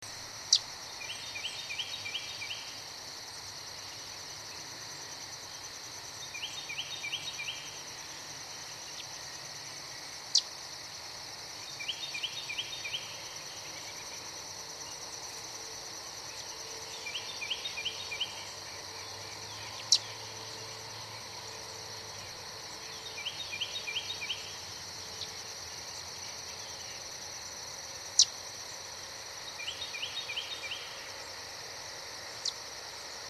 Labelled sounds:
Sedge Wren (Cistothorus stellaris)
- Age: juvenile
- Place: United States Huntingdon Valley, PA, United States
- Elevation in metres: 50
- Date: 2012-09-14 07:30